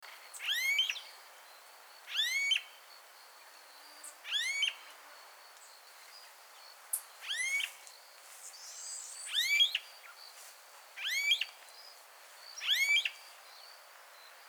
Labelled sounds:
Smooth-billed Ani (Crotophaga ani)
- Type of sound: call
- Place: Guana Island, Tortola, United Kingdom
- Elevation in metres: 20
- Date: 2013-10-17 08:12
- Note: A Groove-billed Ani calling from a maintenance area at a woodland/field interface